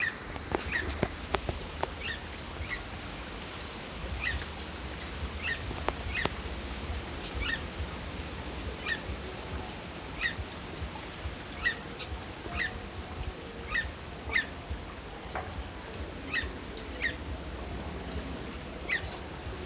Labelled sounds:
Southern White-fringed Antwren (Formicivora grisea)
- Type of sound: call
- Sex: female
- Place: Rio Cabelo, João Pessoa, Paraíba, Brazil
- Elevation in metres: 30
- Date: 2017-08-31 10:39